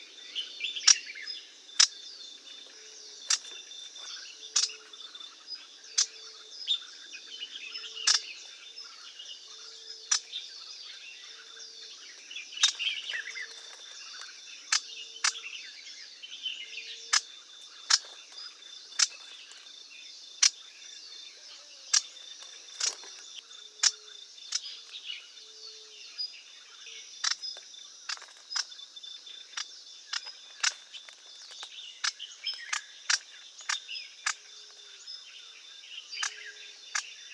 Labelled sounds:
Manchurian Bush Warbler (Horornis canturians)
- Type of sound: call
- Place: Pak Sha O, Sai Kung District, New Territories, Hong Kong, China
- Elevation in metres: 70
- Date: 2019-12-21 07:00